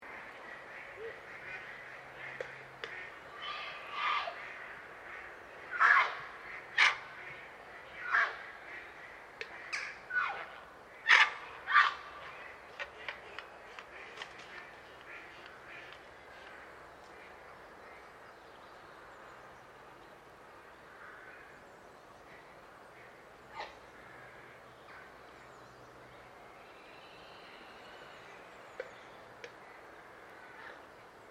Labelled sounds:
Grey Heron (Ardea cinerea)
- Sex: female, male
- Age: adult
- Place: Great Britain, Highland Council, Scotland, United Kingdom
- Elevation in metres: 220
- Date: 2020-03-31 12:30
- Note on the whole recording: Sounds of a small Heronry, bill clicking and displays, calls in flight on arrival etc